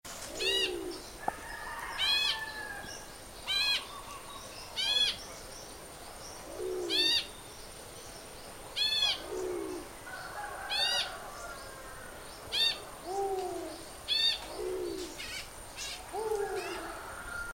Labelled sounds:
Pied Triller (Lalage nigra)
- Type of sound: call
- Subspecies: nigra
- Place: Palawan; Honda Bay, Pandan Island, Philippines
- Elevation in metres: 3
- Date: 2010-04-23
- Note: Previously published on AVoCet as AV10569. Certainty: 100%. ID determined by: not specifically indicated; recordist normally sees birds recorded and indicates if any question. GPS: xeno-canto